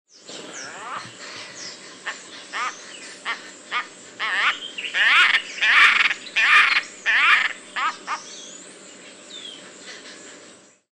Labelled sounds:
Broad-billed Roller (Eurystomus glaucurus)
- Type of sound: call
- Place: Shakawe River Lodge area, Botswana
- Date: 2016-11-19 15:00